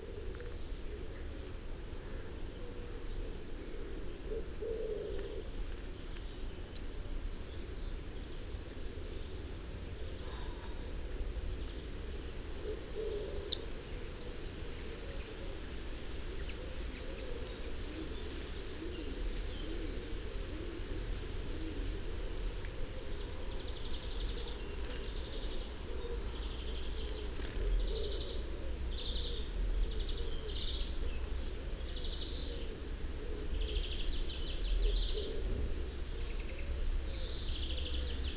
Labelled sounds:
Spotted Flycatcher (Muscicapa striata)
- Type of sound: call